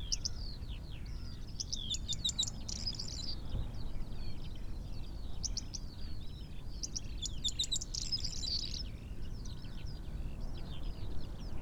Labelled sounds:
Corn Bunting (Emberiza calandra)